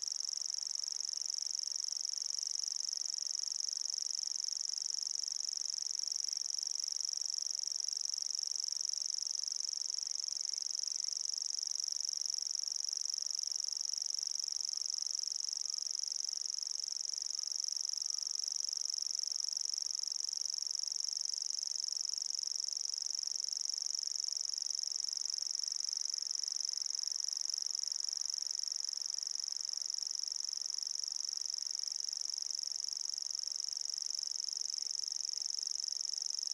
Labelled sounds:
Common Grasshopper Warbler (Locustella naevia)
- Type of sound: song